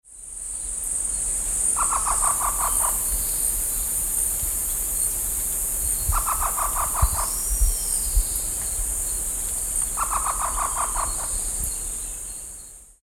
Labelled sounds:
Choco Trogon (Trogon comptus)
- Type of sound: alarm call, alarm calls
- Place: Esmeraldas: Playa de Oro, village and vicinity, Río Santiago, Ecuador
- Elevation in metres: 20
- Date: 1997-04-29